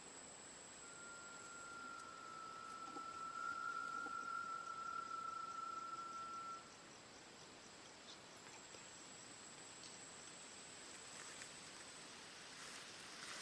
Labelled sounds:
Brazilian Tinamou (Crypturellus strigulosus)
- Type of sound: song
- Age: adult
- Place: Trilha da castanheira - FLONA de Carajás, Brazil
- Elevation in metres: 700
- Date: 2023-09-08 15:32
- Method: in the hand